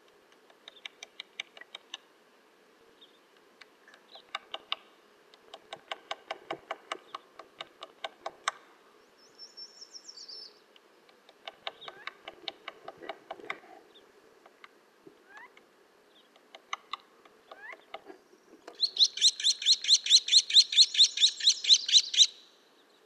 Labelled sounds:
Nuttall's Woodpecker (Dryobates nuttallii)